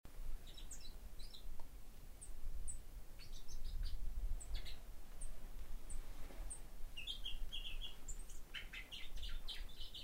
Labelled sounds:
Patagonian Yellow Finch (Sicalis lebruni)
- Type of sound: song
- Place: Estancia Las Flores (Lago Colhue Huapi), Valle Hermoso, Sarmiento, Chubut, Argentina
- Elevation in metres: 200
- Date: 2010-10-21
- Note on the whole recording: Wow! Into a big cave with two gates in the Colhue Huapi Lake cliffs